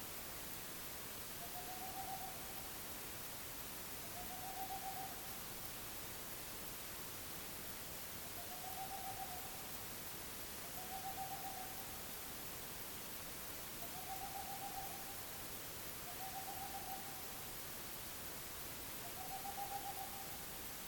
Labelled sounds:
Boreal Owl (Aegolius funereus)